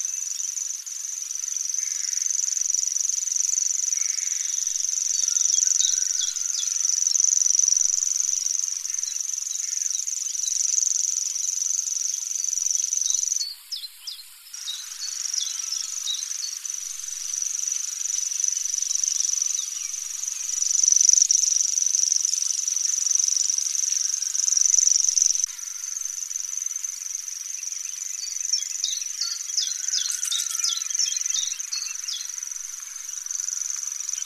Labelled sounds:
Common Grasshopper Warbler (Locustella naevia)
- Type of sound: song